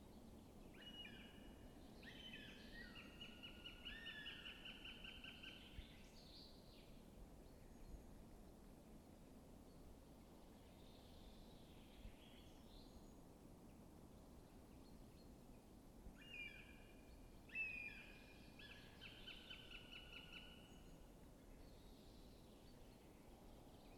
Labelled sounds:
Northern Goshawk (Accipiter gentilis)
- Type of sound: call